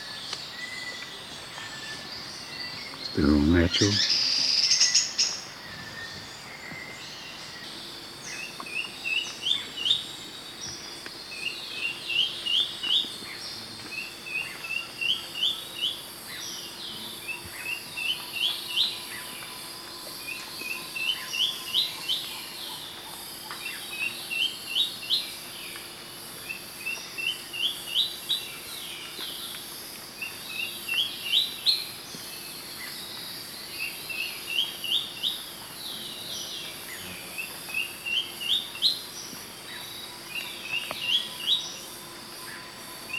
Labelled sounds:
Grey-throated Leaftosser (Sclerurus albigularis)